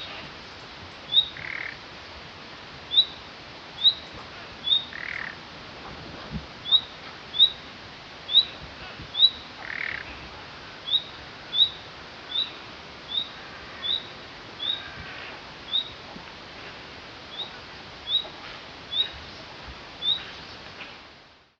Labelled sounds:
Common Nightingale (Luscinia megarhynchos)
- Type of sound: alarm call